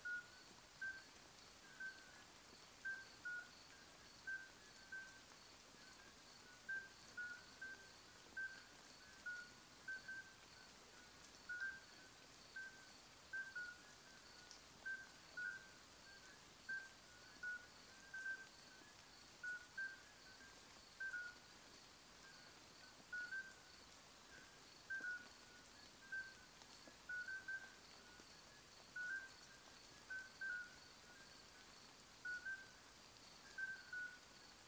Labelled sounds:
Iberian Midwife Toad (Alytes cisternasii)
- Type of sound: advertisement call